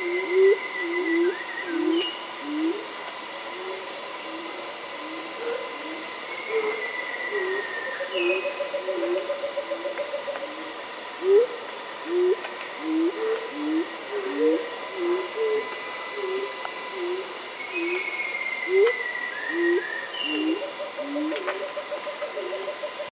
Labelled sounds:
Black-faced Coucal (Centropus melanops)
- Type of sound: song